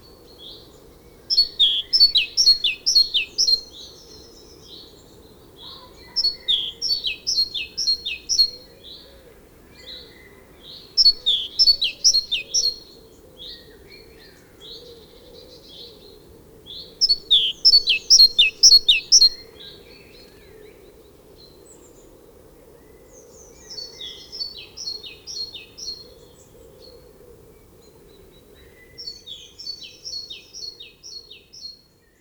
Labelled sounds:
Great Tit (Parus major)